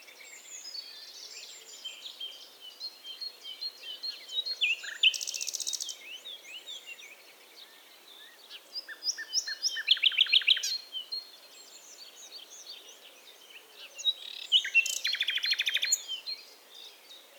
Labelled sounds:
Common Nightingale (Luscinia megarhynchos)
- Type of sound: song